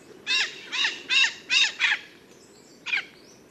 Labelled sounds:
Golden-plumed Parakeet (Leptosittaca branickii)
- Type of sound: call
- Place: Zamora-Chinchipe: Tapichalaca reserve, Ecuador
- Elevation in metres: 2500
- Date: 2015-07-17 07:30